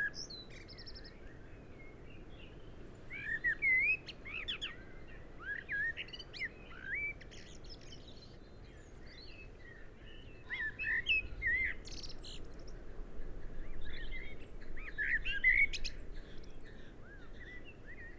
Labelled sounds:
Common Blackbird (Turdus merula)
- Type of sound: song